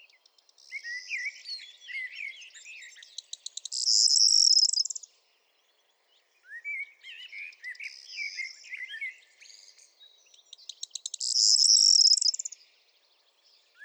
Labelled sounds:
Corn Bunting (Emberiza calandra)
- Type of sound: song